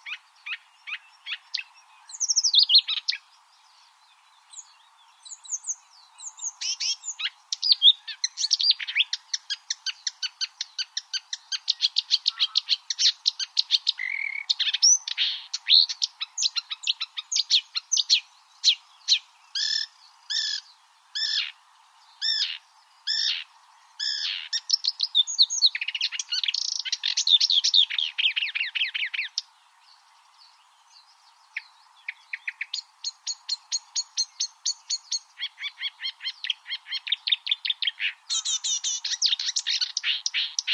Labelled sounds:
Marsh Warbler (Acrocephalus palustris)
- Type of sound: song